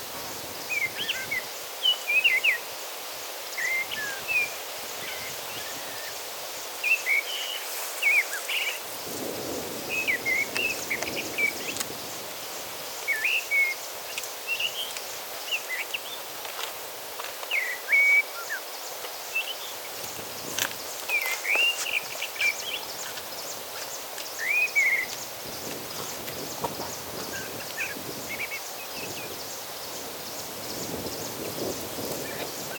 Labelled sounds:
Chinese Thrush (Turdus mupinensis)
- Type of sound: song
- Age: adult
- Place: 东灵山, Beijing, China
- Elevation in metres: 1500
- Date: 2022-07-09 06:00